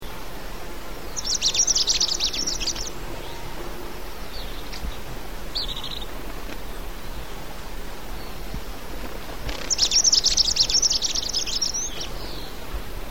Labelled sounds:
Grey-bellied Flowerpiercer (Diglossa carbonaria)
- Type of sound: song
- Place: Chojña Khota, near Inquisivi, La Paz, Bolivia
- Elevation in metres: 3250
- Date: 1993-12-12 7:00